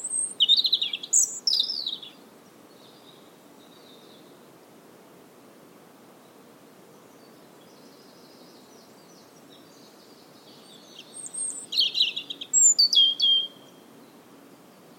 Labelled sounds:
European Robin (Erithacus rubecula)
- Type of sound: song